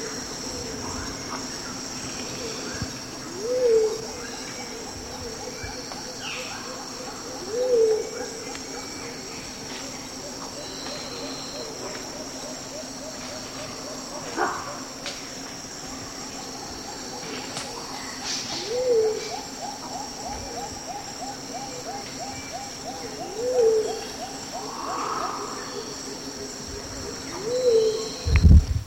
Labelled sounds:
Wallace's Fruit Dove (Ptilinopus wallacii)
- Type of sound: song